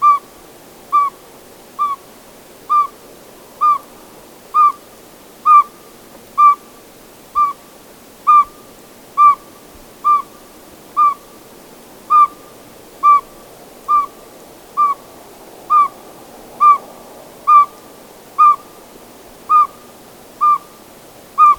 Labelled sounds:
Northern Pygmy Owl (Glaucidium californicum)
- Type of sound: call